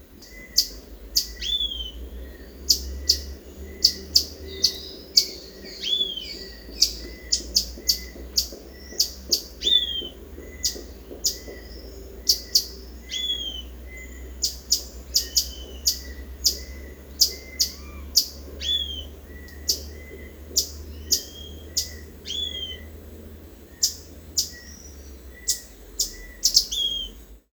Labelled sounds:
Black-throated Antbird (Myrmophylax atrothorax)
- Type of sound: call